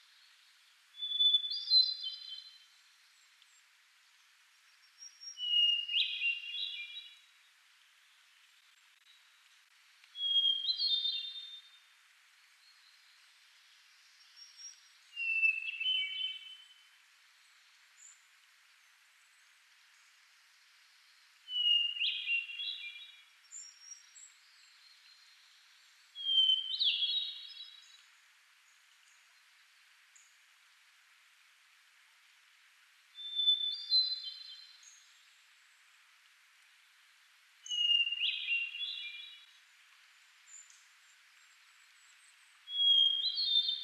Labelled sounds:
Hermit Thrush (Catharus guttatus)
- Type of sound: song